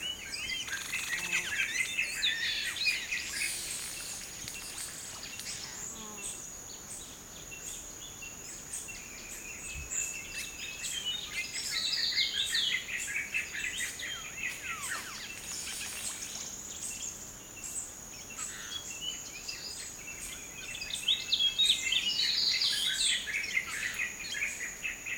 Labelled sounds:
Crested Malimbe (Malimbus malimbicus)